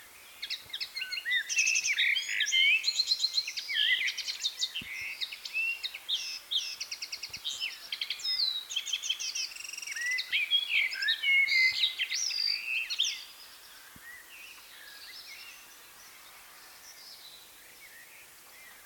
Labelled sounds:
Common Linnet (Linaria cannabina)
- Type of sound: song
- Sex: male
- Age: adult
- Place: Rodersdorf Heuschlugge, Switzerland
- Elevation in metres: 380
- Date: 2024-04-11 20:10